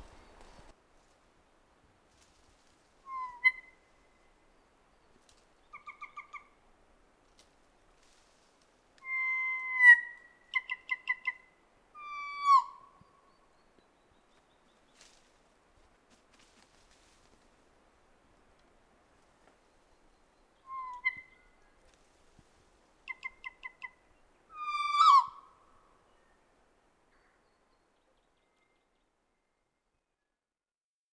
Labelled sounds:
North Island Kokako (Callaeas wilsoni)